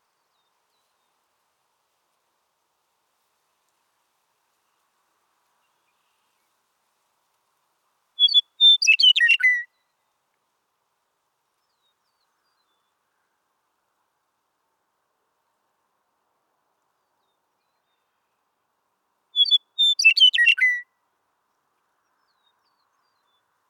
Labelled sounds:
Western Meadowlark (Sturnella neglecta)
- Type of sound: song